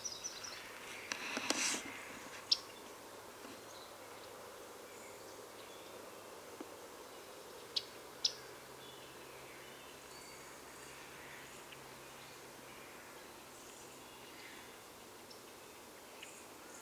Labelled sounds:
Myrtle Warbler (Setophaga coronata)